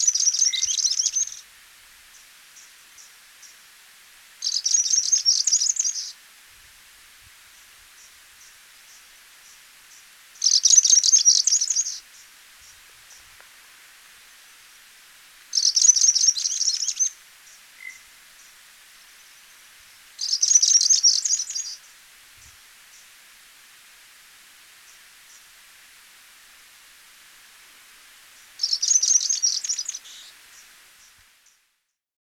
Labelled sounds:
Black-throated Flowerpiercer (Diglossa brunneiventris)
- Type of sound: song